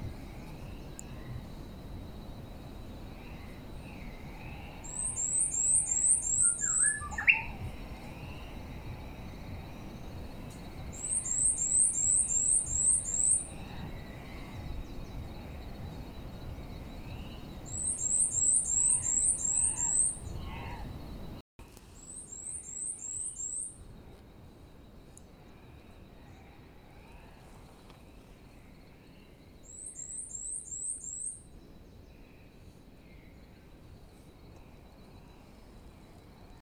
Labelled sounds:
Fawn-breasted Tanager (Pipraeidea melanonota)